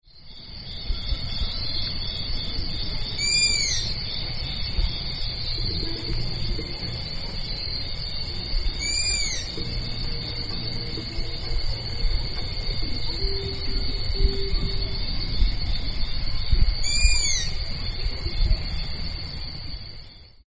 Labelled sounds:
Striped Owl (Asio clamator)
- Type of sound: call
- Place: La Ubaldina, Mundo Nuevo, Pereira, Risaralda, Colombia
- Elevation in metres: 1600
- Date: 2019-05-04 22:30